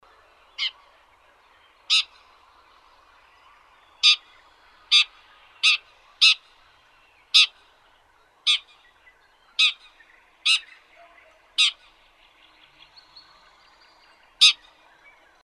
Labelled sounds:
Red-backed Shrike (Lanius collurio)
- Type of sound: call
- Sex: male
- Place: Gmina Białowieża (near Białowieża), hajnowski, podlaskie, Poland
- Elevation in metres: 150
- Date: 2015-05-22 20:00